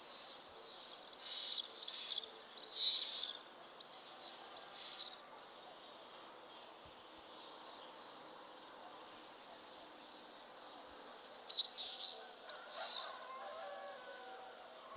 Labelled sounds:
Pallid Swift (Apus pallidus)
- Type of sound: khz